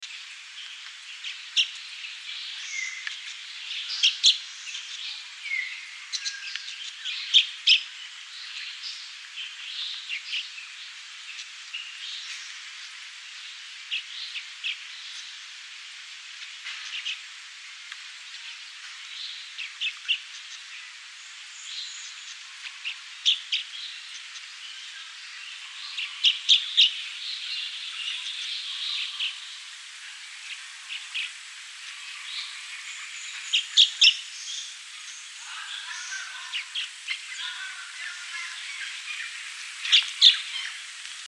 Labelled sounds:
Grey-headed Lovebird (Agapornis canus)
- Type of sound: call
- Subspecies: canus
- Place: Ampijoroa Station, Ankarafonsika NP, Mahajanga Prov., Madagascar
- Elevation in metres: 120
- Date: 2010-11-22 15:15